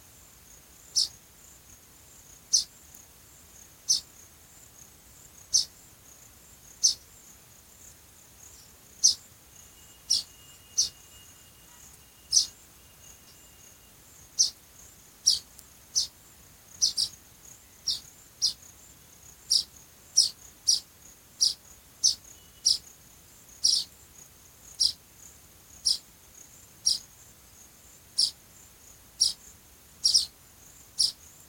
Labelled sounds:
Streaked Weaver (Ploceus manyar)